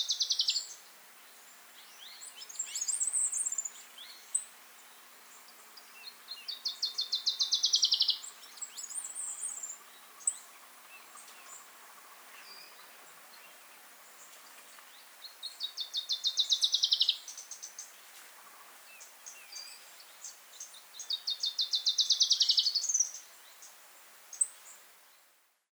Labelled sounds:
Black-crested Warbler (Myiothlypis nigrocristata)
- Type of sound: song